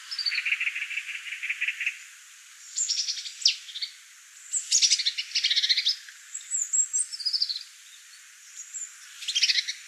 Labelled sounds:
Marsh Tit (Poecile palustris)
- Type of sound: call
- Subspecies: brevirostris
- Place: Numrog Gol, Mongolia
- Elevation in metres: 999
- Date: 2010-08-10 10:50